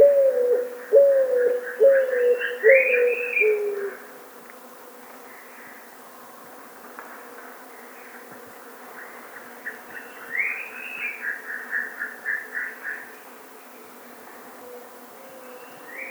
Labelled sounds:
Western Bronze-naped Pigeon (Columba iriditorques)
- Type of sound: song
- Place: Gola Rainforest NP, Sierra Leone
- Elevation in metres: 280
- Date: 2023-02-03 18:23